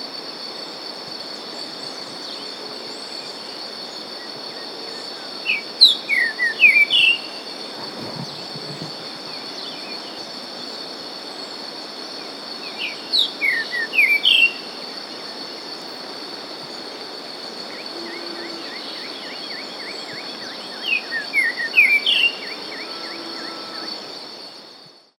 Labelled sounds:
Streaked Saltator (Saltator striatipectus)
- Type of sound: song